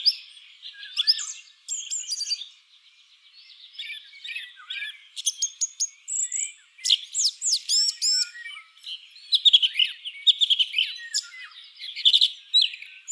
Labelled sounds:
Song Thrush (Turdus philomelos)
- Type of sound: song